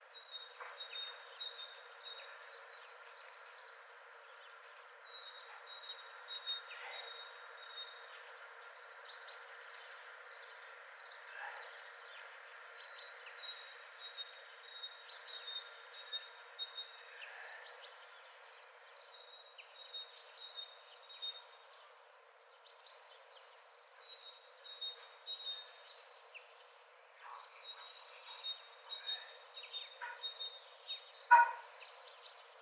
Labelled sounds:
Great Tit (Parus major)
- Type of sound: song
- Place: Bobingen / Schwettinger -in Bayern, Germany
- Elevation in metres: 516
- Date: 2021-02-23
- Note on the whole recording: recorded ....inside in my attic apartment in"Kursana Haus Elias" ...recorded direction west garden; a very small longer tree margin is there in 28 m distance. - - ... my nearby 'neighboring garden' at north side of our garden. (is one of the main habitat of all birds around Kursana). date/time now: Tuesday 23.02.21--xx,xx-xx,xx o' clock MEZ ....place: (( KUSAdomizyRoo-home-SESSI-0z12 )) . here: .. all my 'attic apartment' recordings of 2020/21 see here . ... no bird seen